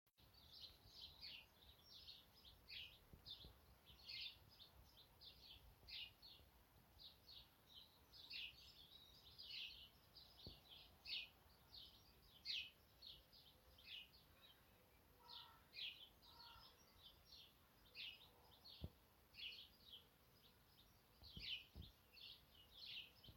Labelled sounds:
House Sparrow (Passer domesticus)
- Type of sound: song
- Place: Gemeinde Baumgarten (near Baumgarten), Mattersburg, Burgenland, Austria
- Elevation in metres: 260
- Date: 2022-03-25 06:00